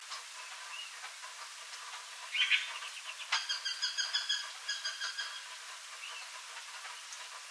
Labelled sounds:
Eurasian Sparrowhawk (Accipiter nisus)
- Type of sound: alarm call, call
- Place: Straumsbukta SNI, Norway
- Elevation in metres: 10
- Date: 2018-08-09 05:00
- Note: Overnight recording, +10C and rain during the night. Zoom F4 and Telinga MKII stereo